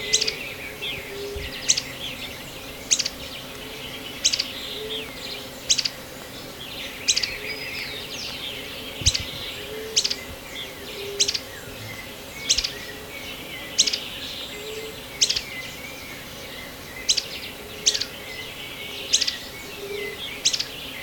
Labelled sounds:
White-throated Tyrannulet (Mecocerculus leucophrys)
- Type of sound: dawn song